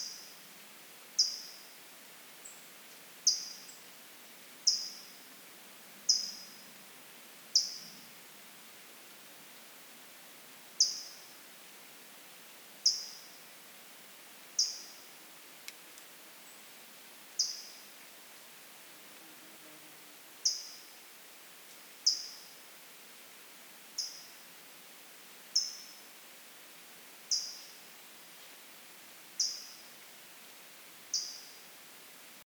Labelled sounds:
Hooded Warbler (Setophaga citrina)
- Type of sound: call